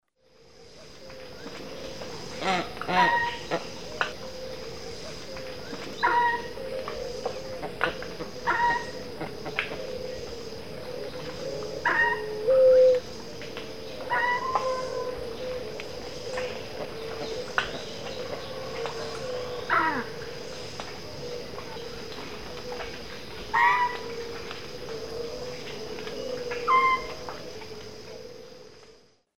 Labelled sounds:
American White Ibis (Eudocimus albus)
- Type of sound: call
- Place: Manabí: S of San Vicente, Ecuador
- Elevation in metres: 0
- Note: Moore et al. 2013: Bird Sounds of Ecuador DVD 8 birds perched in a tree